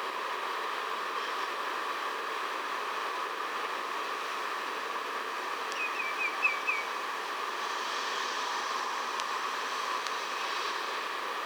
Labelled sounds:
Common Greenshank (Tringa nebularia)
- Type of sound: nocturnal flight call
- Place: Premià de Mar, Spain
- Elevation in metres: 0
- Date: 2024-04-27 00:00